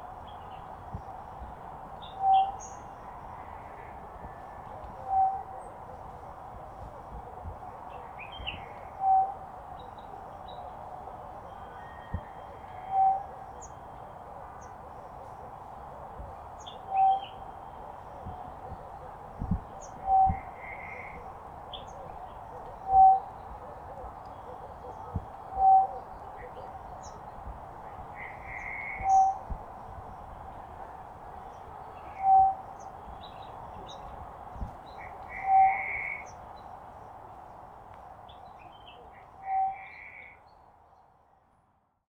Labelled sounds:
Turati's Boubou (Laniarius turatii)
- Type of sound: song